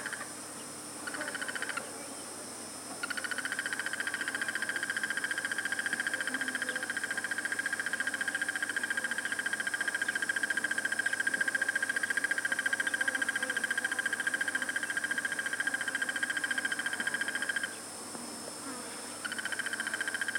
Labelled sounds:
Crested Barbet (Trachyphonus vaillantii)
- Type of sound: song